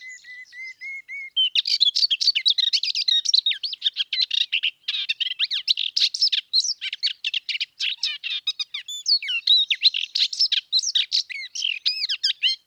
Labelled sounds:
Moustached Warbler (Acrocephalus melanopogon)
- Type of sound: song